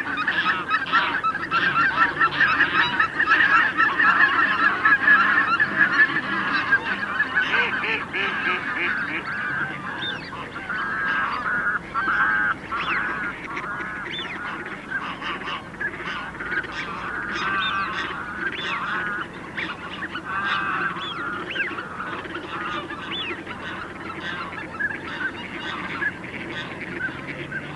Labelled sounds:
Northern Pintail (Anas acuta)